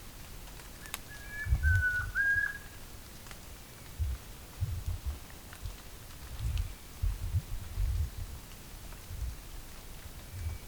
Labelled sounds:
Chestnut-crowned Antpitta (Grallaria ruficapilla)
- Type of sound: song